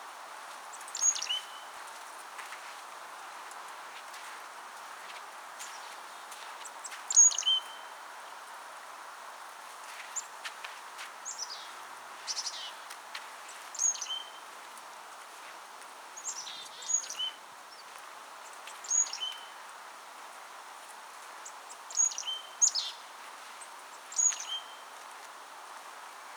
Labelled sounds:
Mountain Chickadee (Poecile gambeli)
- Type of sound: call
- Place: Loveland, Larimer County, Colorado, United States
- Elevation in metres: 1500
- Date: 2018-01-01 14:30
- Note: High pass filtered. In a residential neighborhood adjacent to municipal golf course